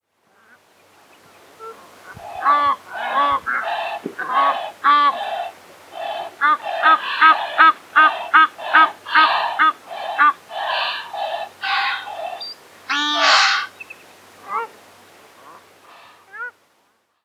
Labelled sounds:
Egyptian Goose (Alopochen aegyptiaca)
- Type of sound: flight call
- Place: JB Marks Local Municipality, Southern DC, North West, South Africa
- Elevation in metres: 1400
- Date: 2019-09-11 09:00
- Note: Birds in flight over dam making hissing type call